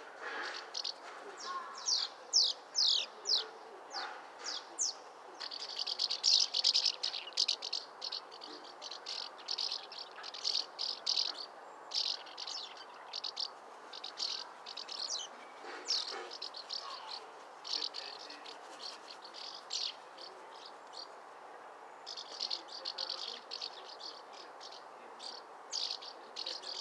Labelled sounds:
Common House Martin (Delichon urbicum)
- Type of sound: flight call